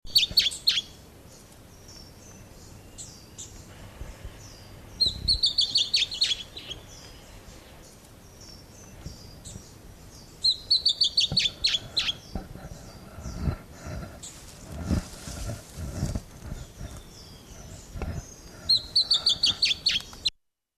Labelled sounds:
Bertoni's Antbird (Drymophila rubricollis)
- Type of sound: call, song
- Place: Parque Estadual Mata dos Godoy, Londrina, Parana, Brazil
- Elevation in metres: 600
- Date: 2009-06-23 9:30